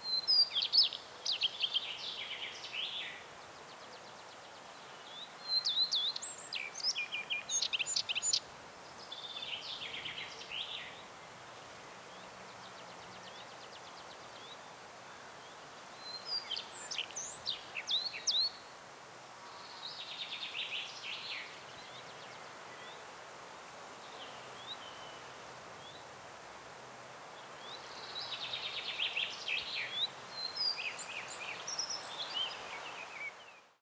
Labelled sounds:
Common Redstart (Phoenicurus phoenicurus)
- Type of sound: song